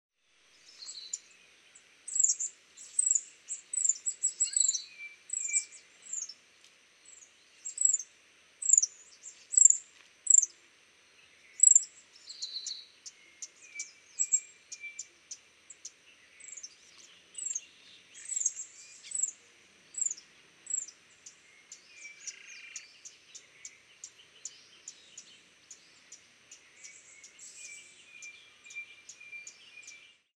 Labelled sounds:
Pale-billed Flowerpecker (Dicaeum erythrorhynchos)
- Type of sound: call, song
- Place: Kitulgala village area, Sri Lanka
- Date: 2016-03-23 6:30